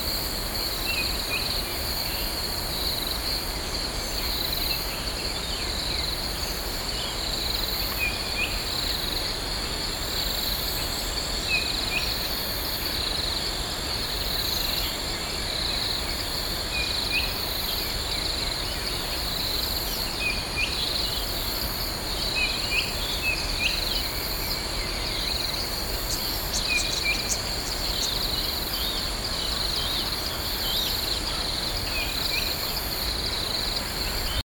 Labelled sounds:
Malagasy Palm Swift (Cypsiurus gracilis)
- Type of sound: flight call